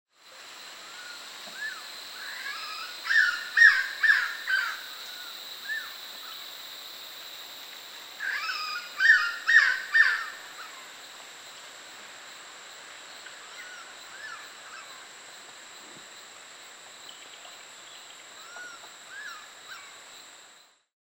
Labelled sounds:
Stork-billed Kingfisher (Pelargopsis capensis)
- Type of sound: call
- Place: Lower Kinabatangan River, Sabah, Borneo, Malaysia
- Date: 2017-02-12 10:30